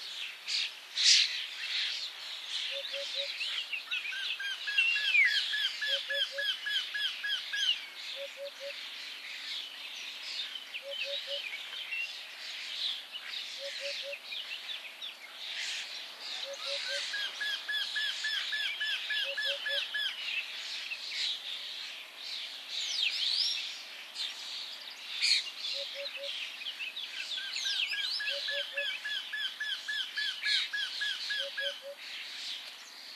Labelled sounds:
Eurasian Wryneck (Jynx torquilla)
- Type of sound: song